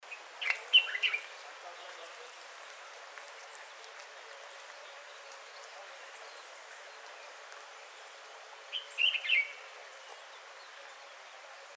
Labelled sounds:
Dark-capped Bulbul (Pycnonotus tricolor)
- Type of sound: call
- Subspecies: spurius
- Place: Bale, Oromia, Ethiopia
- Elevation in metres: 1500
- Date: 2015-01-15 12:12
- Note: Yellow undertail, no white on cheeks